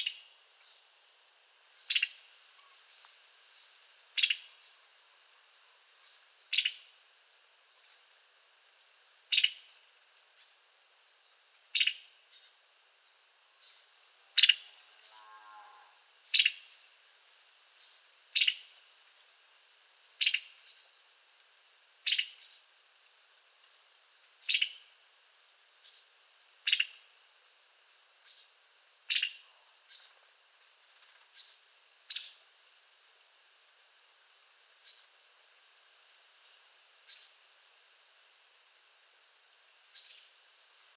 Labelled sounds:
Summer Tanager (Piranga rubra)
- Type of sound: call